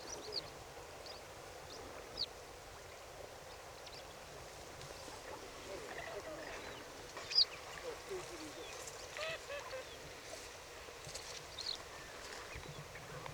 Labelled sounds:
Western Yellow Wagtail (Motacilla flava)
- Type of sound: flight call